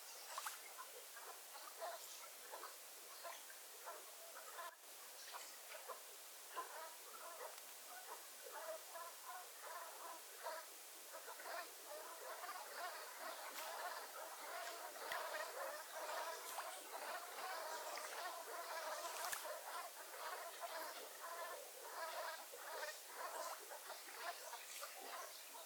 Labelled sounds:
Brant Goose (Branta bernicla)
- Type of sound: alarm call